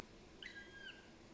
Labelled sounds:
Black Woodpecker (Dryocopus martius)
- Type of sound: call
- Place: Arrondissement d’Ath (near Bernissart), Hainaut, Wallonia, Belgium
- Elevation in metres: 20
- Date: 2022-03-02 11:00
- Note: Telinga Pro 5 PIP + MixPre 3, +24dB, HP Filter 600Hz, -6dB